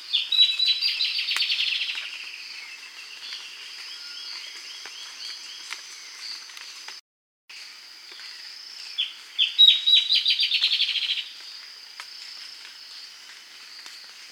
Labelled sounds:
Striated Antbird (Drymophila devillei)
- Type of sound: song